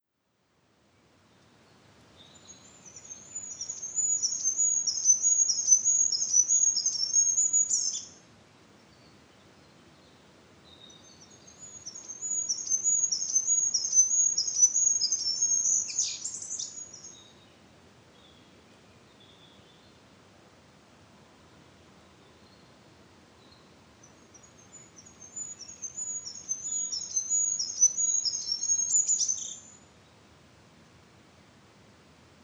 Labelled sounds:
Goldcrest (Regulus regulus)
- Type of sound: song
- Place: Överrödå, Umeå, Västerbottens län, Sweden
- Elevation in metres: 280
- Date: 2022-07-04 05:00